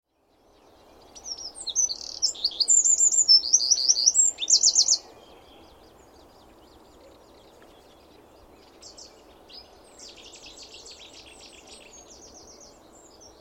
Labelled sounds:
Eurasian Wren (Troglodytes troglodytes)
- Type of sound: song
- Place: Solaíño, Imo, Dodro, A Coruña, Galicia, Spain
- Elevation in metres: 0
- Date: 2021-05-14 09:00